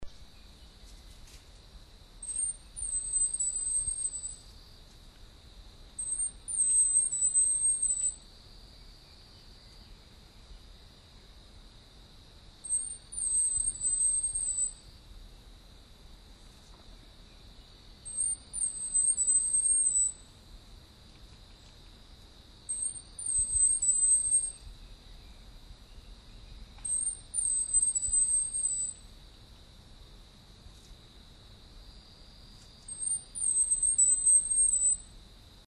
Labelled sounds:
Sierra Madre Ground Warbler (Robsonius thompsoni)
- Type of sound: song
- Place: Hamut Camp #2, Baliuag, Sierra Madre Mountains, Luzon, Philippines
- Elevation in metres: 1000
- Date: 2007-03-07